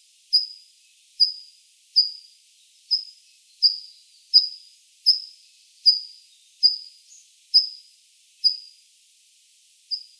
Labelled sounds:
Tree Pipit (Anthus trivialis)
- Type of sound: alarm call